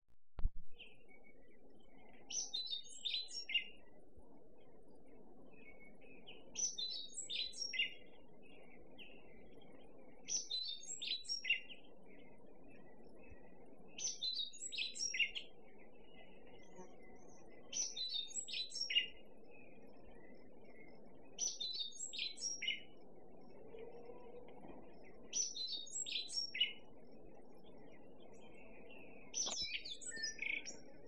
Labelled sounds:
Orange-billed Nightingale-Thrush (Catharus aurantiirostris)
- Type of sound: song
- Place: Volcan Lakes, Chiriqui province, Panama
- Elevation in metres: 1250
- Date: 2010-03-07 14:00